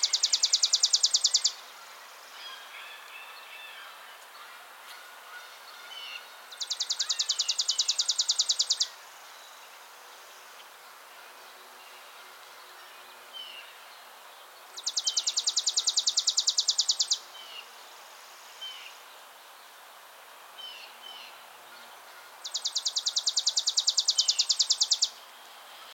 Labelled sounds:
Chipping Sparrow (Spizella passerina)
- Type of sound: song